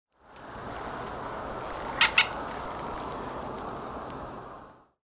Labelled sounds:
Green Jay (Cyanocorax luxuosus)
- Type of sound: call
- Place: Bentsen-Rio Grande SP, Texas, United States
- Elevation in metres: 40
- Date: 2016-12-20 07:56